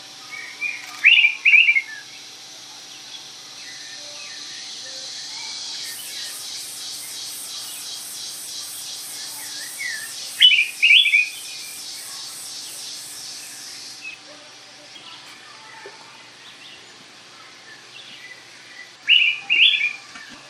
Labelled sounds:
Araripe Manakin (Antilophia bokermanni)
- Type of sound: song
- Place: Arajara Park, Barbalha-CE, Ceará, Brazil
- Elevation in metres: 750
- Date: 2019-01-07 10:22